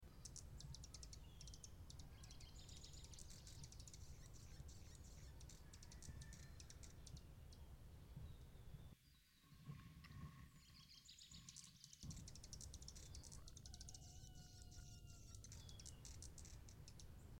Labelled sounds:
White-eared Hummingbird (Basilinna leucotis)
- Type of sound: song
- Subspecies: leucotis
- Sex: male
- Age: adult
- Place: Volcán El Pino, Mexico
- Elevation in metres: 2700
- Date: 2021-10-02 09:00